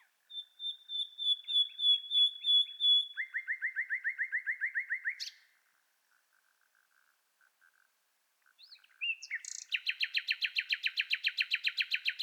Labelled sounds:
Common Nightingale (Luscinia megarhynchos)
- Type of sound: song